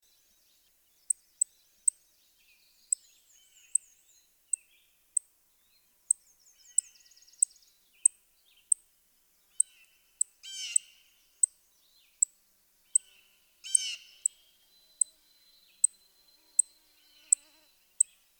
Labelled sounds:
Cape May Warbler (Setophaga tigrina)
- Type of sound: call
- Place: Stony River Road, Lake Co., Minnesota, United States
- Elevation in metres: 575
- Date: 2012-06-06 09:00
- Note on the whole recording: natural vocalization; contact calls from the same bird as XC103507, from the top of a tall Black spruce. I think it started calling due to the presence of nearby Blue Jays vocalizing